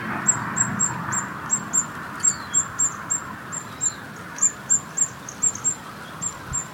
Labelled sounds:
Common Firecrest (Regulus ignicapilla)
- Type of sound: call
- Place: Gmina Maszewo (near Rożnowo Nowogardzkie), Powiat goleniowski, Zachodniopomorskie, Poland
- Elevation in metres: 50
- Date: 2022-11-16 14:00